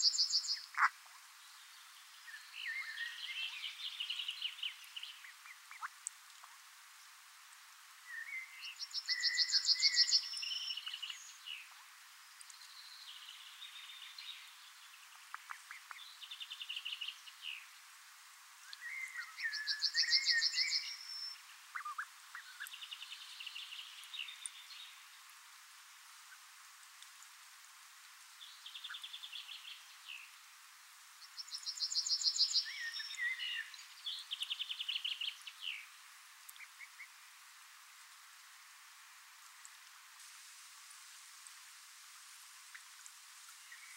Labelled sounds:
Yellowhammer (Emberiza citrinella)
- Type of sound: song